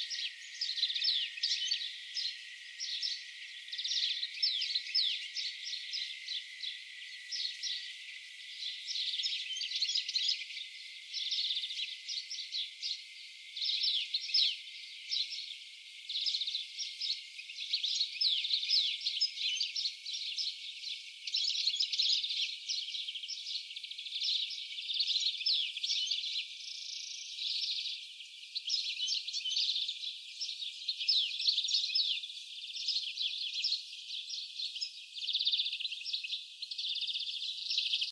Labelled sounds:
European Goldfinch (Carduelis carduelis)
- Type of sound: call